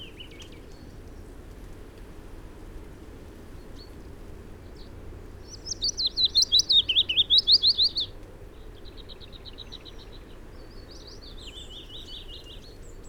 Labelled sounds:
Willow Warbler (Phylloscopus trochilus)
- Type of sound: song